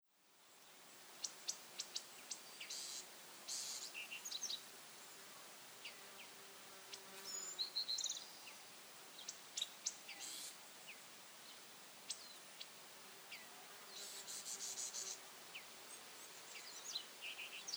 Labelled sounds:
Bewick's Wren (Thryomanes bewickii)
- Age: juvenile
- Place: Clayton, Contra Costa County, California, United States
- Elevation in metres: 190
- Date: 2018-07-15 08:30